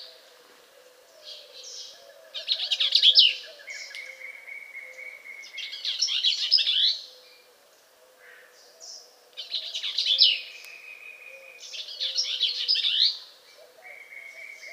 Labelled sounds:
Bell's Vireo (Vireo bellii)
- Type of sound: song